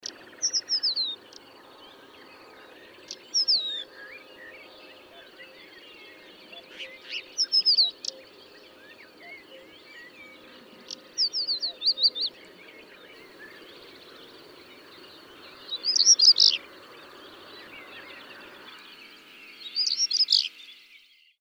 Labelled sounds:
European Stonechat (Saxicola rubicola)
- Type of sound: song
- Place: Nantoux, Côte-d'Or, Bourgogne Franche-Comté, France
- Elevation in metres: 300
- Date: 2009-05-08 08:30